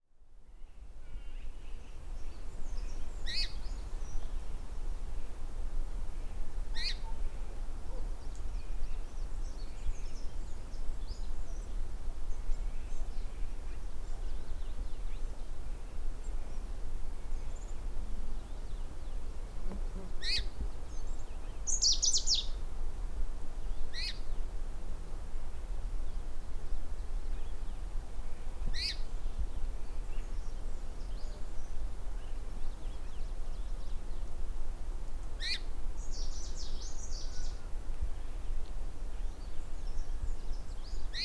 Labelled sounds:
Red-mantled Rosefinch (Carpodacus rhodochlamys)
- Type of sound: call
- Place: Jyrgalan - area around village, Kyrgyzstan
- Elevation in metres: 2300
- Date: 2022-07-15 07:00